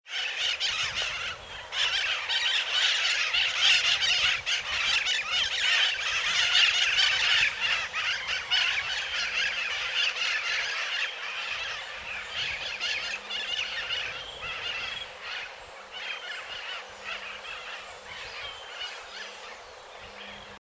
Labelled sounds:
Scarlet-fronted Parakeet (Psittacara wagleri)
- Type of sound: call
- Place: Bosque Bremen, Quindio, Colombia
- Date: 2010-01-03 06:45